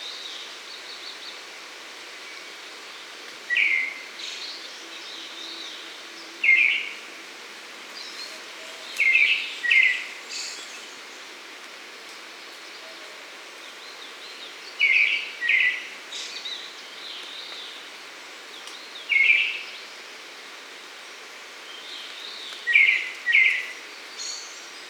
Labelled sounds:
Eyebrowed Thrush (Turdus obscurus)
- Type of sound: song